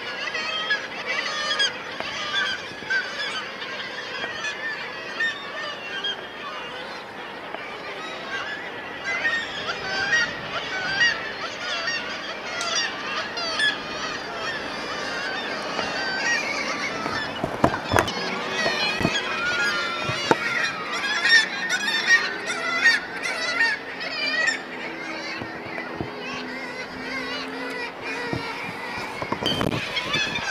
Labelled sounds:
Black-legged Kittiwake (Rissa tridactyla)
- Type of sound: call